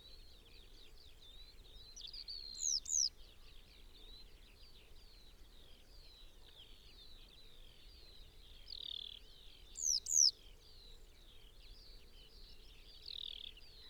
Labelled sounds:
Western Yellow Wagtail (Motacilla flava)
- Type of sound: call